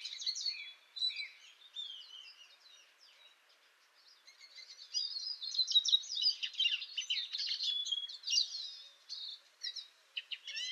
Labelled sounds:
Lesser Goldfinch (Spinus psaltria)
- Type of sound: song